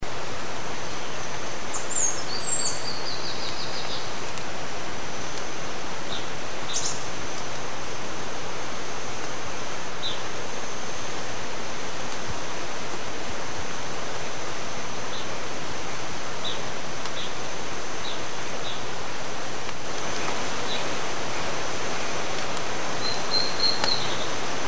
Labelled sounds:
Dull-mantled Antbird (Sipia laemosticta)
- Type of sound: call, song
- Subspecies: laemosticta
- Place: Quebrada Gonzalez, Braulio Carrillo NP, Limon, Costa Rica
- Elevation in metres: 1450
- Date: 2001-04-03 07:30
- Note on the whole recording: Response to playback. Birds were within 1m of the ground, unseen